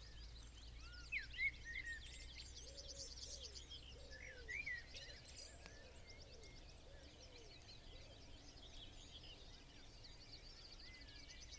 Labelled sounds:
Yellowhammer (Emberiza citrinella)